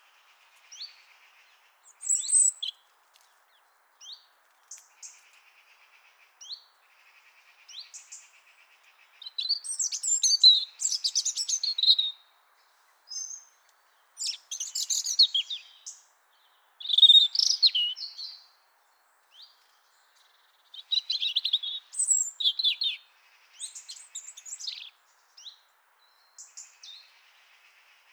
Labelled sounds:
European Robin (Erithacus rubecula)
- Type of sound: song